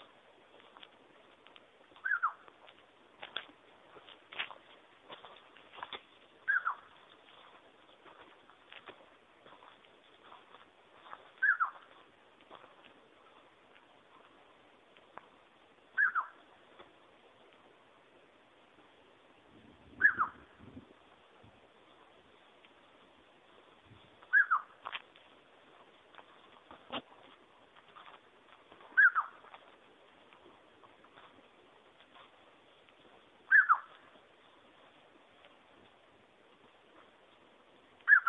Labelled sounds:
Rusty-cheeked Scimitar Babbler (Erythrogenys erythrogenys)
- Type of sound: song